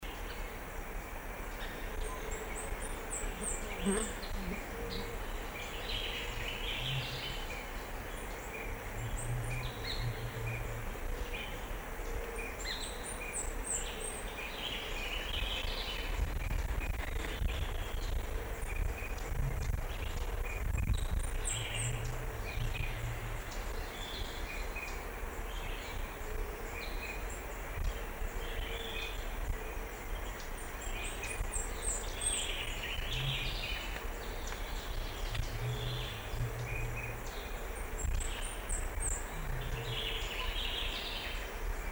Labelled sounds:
Golden-winged Sparrow (Arremon schlegeli)
- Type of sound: song
- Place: Reserva Los Besotes_Vereda Los Besotes (Cerro Los Besotes), municipio Valledupar, Cesar, Colombia
- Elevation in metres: 800
- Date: 2001-05-28 06:30